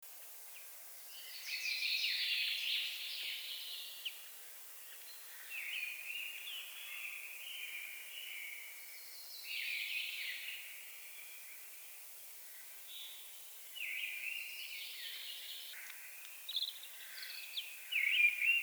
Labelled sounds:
Mistle Thrush (Turdus viscivorus)
- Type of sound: song
- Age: adult
- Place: Flachtenbergmoor, near Gut Kerschlach, Weilheim-Schongau, Oberbayern, Bayern, Germany
- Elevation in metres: 700
- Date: 2020-03-29 07:57
- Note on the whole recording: drumming of Dryocopus martius in the second half of the recording